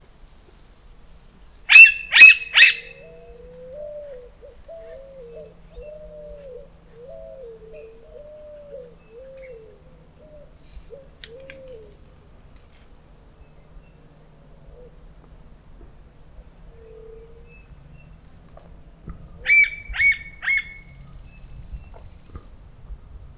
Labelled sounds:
Blond-crested Woodpecker (Celeus flavescens)
- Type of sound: song
- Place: Iperó, São Paulo, Brazil
- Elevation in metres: 550
- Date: 2019-09-07 16:30